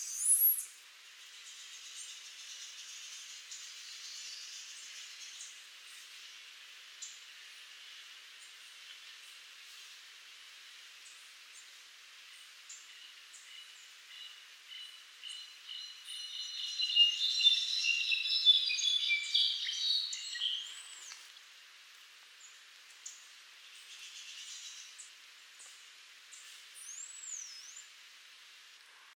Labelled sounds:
Azure-rumped Tanager (Poecilostreptus cabanisi)